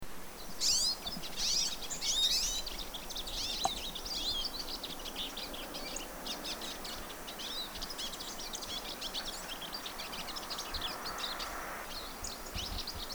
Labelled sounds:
Hooded Siskin (Spinus magellanicus)
- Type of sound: song
- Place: Monte Alegre, Telêmaco Borba, Paraná, Brazil
- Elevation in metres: 850
- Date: 2011-07-29 07:00
- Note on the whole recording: FNJV 29927 - Casa da Floresta